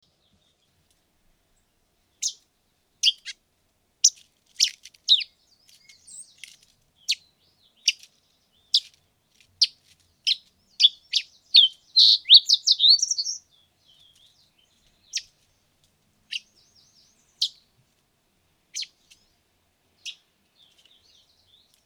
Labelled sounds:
Sooty Fox Sparrow (Passerella unalaschcensis)
- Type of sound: call, song
- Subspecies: insularis
- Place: Sargent Creek, Kodiak Island, Alaska, United States
- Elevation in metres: 0
- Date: 2013-06-17 11:15
- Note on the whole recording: natural vocalizations; various call types and some song from a bird perched mid-way up a large alder in a mixed aspen-alder thicket along a small creek